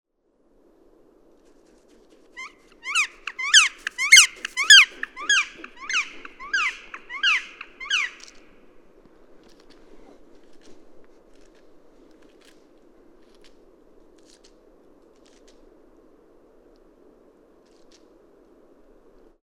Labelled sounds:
Black Woodpecker (Dryocopus martius)
- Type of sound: alarm call, flight call
- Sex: female
- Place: Gmina Sztabin (near Wilkownia), augustowski, podlaskie, Poland
- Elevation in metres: 130
- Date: 2018-03-25 17:00